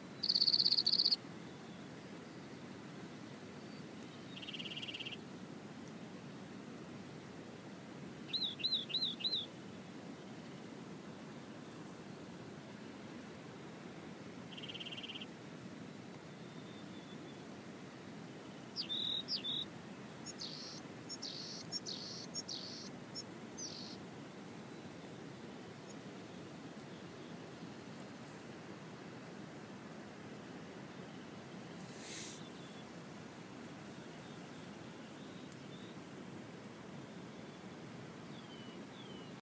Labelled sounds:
Rock Wren (Salpinctes obsoletus)
- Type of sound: song